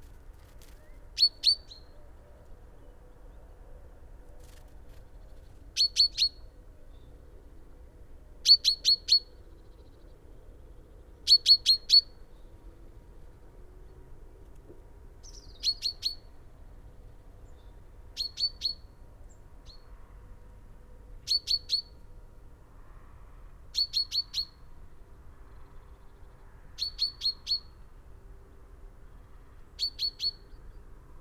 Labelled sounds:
Common Chaffinch (Fringilla coelebs)
- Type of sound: call